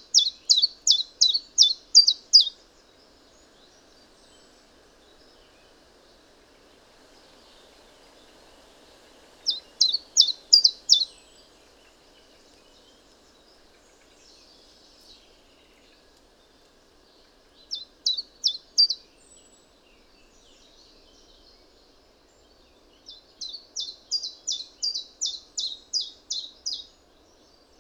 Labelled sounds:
Common Chiffchaff (Phylloscopus collybita)
- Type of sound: song